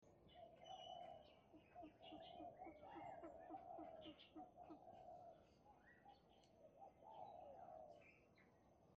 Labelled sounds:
Silver Pheasant (Lophura nycthemera)
- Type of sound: call
- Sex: female
- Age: adult
- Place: Shanghai Zoo, Shanghai Shi, China
- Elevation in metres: 10
- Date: 2022-11-10 09:03
- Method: in net